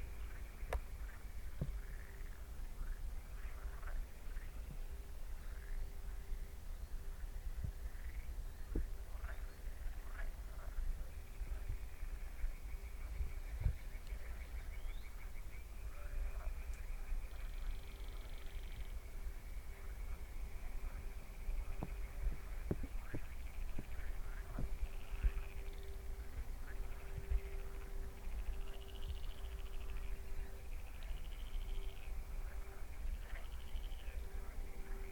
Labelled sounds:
Baillon's Crake (Zapornia pusilla)
- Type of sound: song